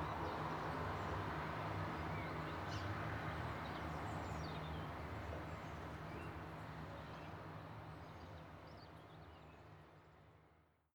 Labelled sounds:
Common Blackbird (Turdus merula)